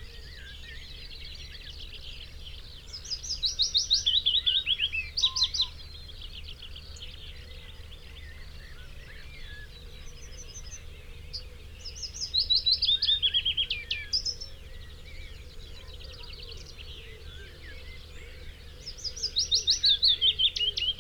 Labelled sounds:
Willow Warbler (Phylloscopus trochilus)
- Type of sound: song